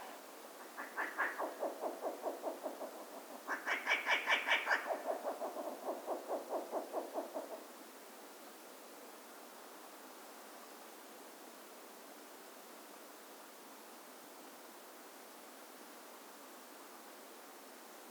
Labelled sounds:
Rufous-legged Owl (Strix rufipes)